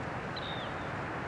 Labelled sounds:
Dunlin (Calidris alpina)
- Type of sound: call, nocturnal flight call
- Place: Cost ar Reun, Ouessant, Finistère, Bretagne, France
- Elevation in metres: 20
- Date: 2019-09-22 02:00